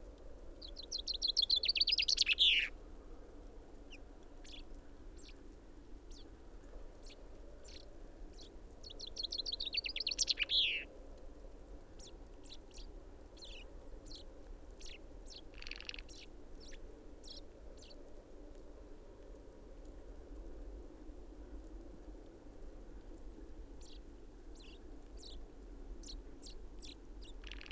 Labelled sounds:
Common Chaffinch (Fringilla coelebs)